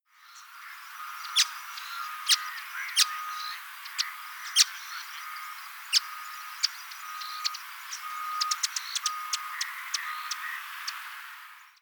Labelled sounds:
Rüppell's Weaver (Ploceus galbula)
- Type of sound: call, flight call
- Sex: male
- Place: Djibouti Region; Camp Lemonnier, 5.5 km SE Djibouti, Djibouti
- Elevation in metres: 0
- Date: 2014-05-05
- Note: perched atop Prosopis tree; flight calls at end; truck beeping in background Field Number: DJ2014 JRS 02